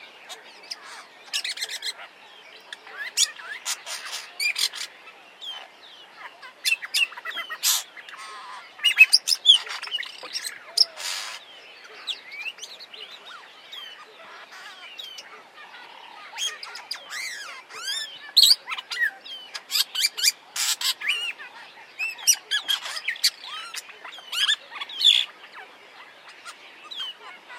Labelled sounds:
Black-bellied Starling (Notopholia corusca)
- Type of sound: Mimicking, song
- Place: Grahamstown, Western District, Eastern Cape, South Africa
- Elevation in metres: 440
- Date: 2017-06-18 15:00
- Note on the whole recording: At least two birds singing and mimicking from bushes on the roadside on a warm afternoon in midwinter. The birds mimicked are Fork-tailed Drongo, Olive and Cardinal Woodpeckers and Sombre Greenbul